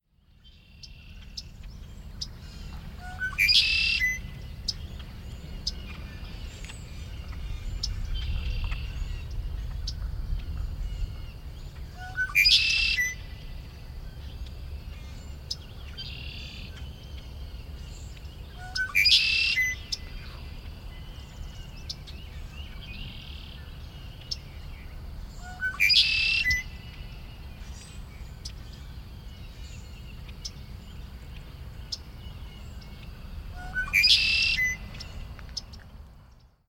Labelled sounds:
Red-winged Blackbird (Agelaius phoeniceus)
- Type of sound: call
- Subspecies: phoeniceus
- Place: Skidaway Island, Chatham County, GA USA, United States
- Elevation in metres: 4
- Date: 2017-03-24 09:00
- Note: Bird was seen singing in the top-most branch of a small tree, displaying pumped-up chevrons. It tolerated my presence photographing it, and then moved to another tree, where I was able to record it. The recorder I used was a Sound Devices 722. The microphone a Sennheiser MKH 416. I boosted the sound from -16dB to -09dB. All else is as recorded. This was never intended to be shown as a mystery recording. That was my entry error. The species is abundant here, Spring through Fall. In winter the birds spend their time in the salt marsh, and are not often seen